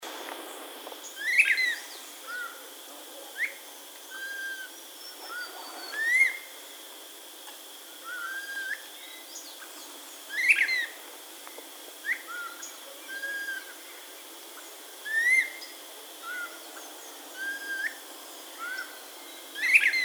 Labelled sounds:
Swainson's Flycatcher (Myiarchus swainsoni)
- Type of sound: song
- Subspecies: swainsoni
- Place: Sao Francisco de Paula, ca 15km SW, Rio Grande do Sul, Brazil
- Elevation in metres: 450
- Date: 2006-11-07 20:00
- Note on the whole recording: Natural 'dawn' song (given after sunset, but still light enough to see) by a bird in trees between road and pasture. Bird not seen, but probably 5m up